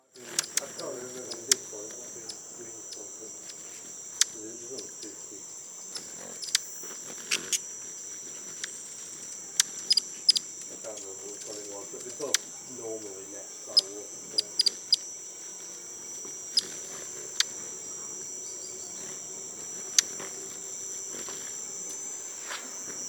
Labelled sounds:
Grey-breasted Sabrewing (Campylopterus largipennis)
- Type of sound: flight call
- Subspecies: aequatorialis
- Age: adult
- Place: Cordillera Escalera, Koepcke's Hermit feeding station, San Martin, Peru
- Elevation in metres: 750
- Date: 2022-11-07 14:00